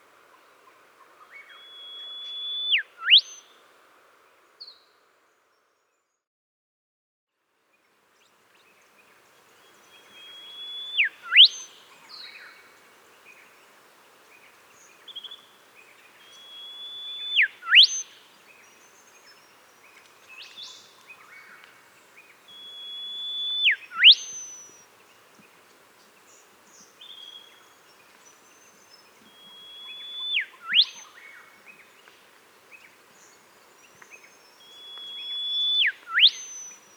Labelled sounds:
Olive Whistler (Pachycephala olivacea)
- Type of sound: song